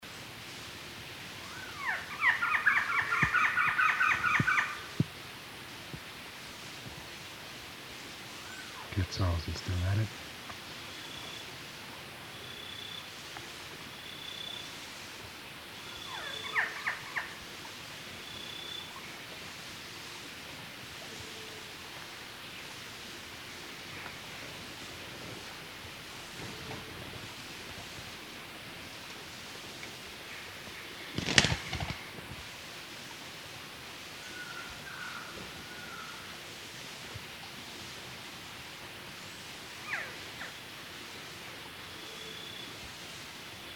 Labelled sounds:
White-tipped Quetzal (Pharomachrus fulgidus)
- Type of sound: call
- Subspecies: festatus
- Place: Magdalena: San Lorenzo ridge, Sierra Nevada de Santa Marta, Colombia
- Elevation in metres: 1950
- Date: 2007-02-03 16:35
- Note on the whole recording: Humid forest. Krabbe (2008) cut 8. Tape reference: B 27-58